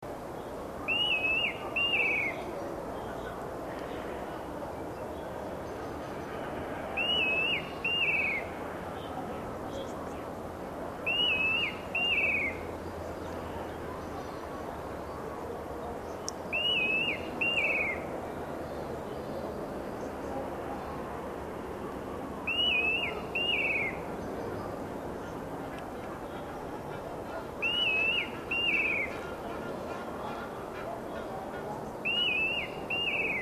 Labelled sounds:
Montane Nightjar (Caprimulgus poliocephalus)
- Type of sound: song
- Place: hrs Ethiopia Addis Ababa, Ethiopia
- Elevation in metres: 2340
- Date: 2010-01-12 18:50